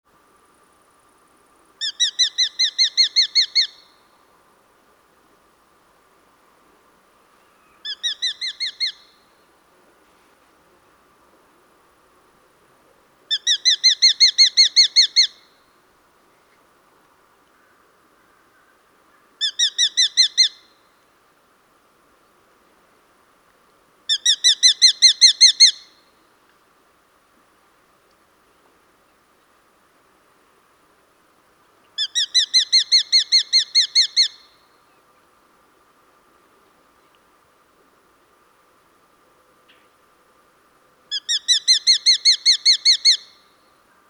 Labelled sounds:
Eurasian Hobby (Falco subbuteo)
- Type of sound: alarm call
- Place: Enebågsudden, Brevik, Västergötland, Sweden
- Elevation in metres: 90
- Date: 2013-08-05 18:54